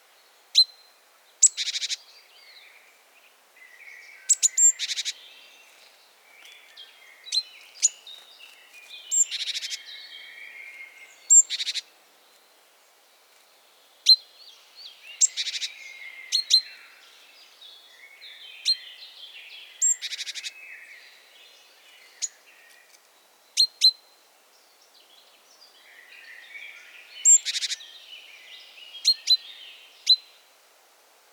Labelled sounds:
Great Tit (Parus major)